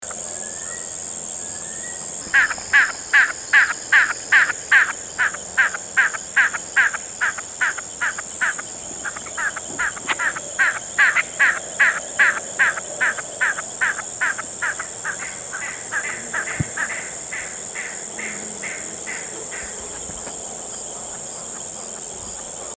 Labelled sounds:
Giant Snipe (Gallinago undulata)
- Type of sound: song
- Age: adult
- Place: Bocaina, São Paulo, Brazil
- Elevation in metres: 440
- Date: 2021-02-04 19:00